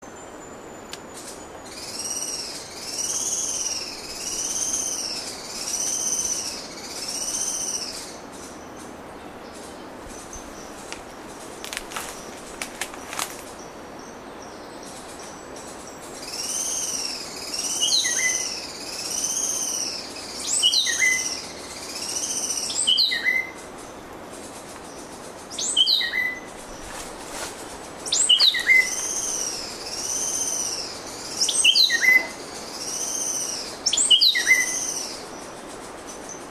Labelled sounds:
Moss-backed Tanager (Bangsia edwardsi)
- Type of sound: song
- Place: Reserva Natural río Ñambí, Vereda el Barro, Altaquer, Barbacoas, Nariño., Colombia
- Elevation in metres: 1400
- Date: 2016-08-13 06:30
- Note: Vocalizations from sub-canopy early in the morning. Not sure if this is best considered a song or alarm calls. Very loud Gray-breasted Wood-Wren in the background